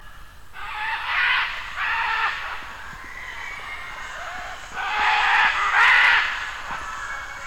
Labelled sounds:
Red-and-green Macaw (Ara chloropterus)
- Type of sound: flight call
- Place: Lower Rio Caura area, Bolivar 50 -, Venezuela
- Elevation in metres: 100
- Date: 1997-03-25 16:00